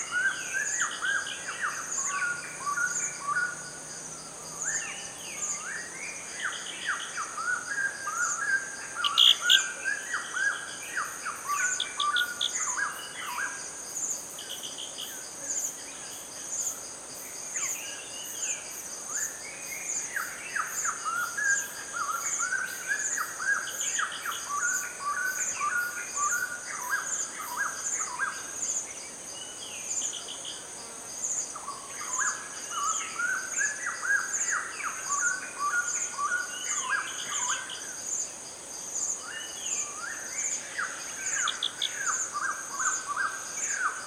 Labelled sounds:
White-crested Laughingthrush (Garrulax leucolophus)
- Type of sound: song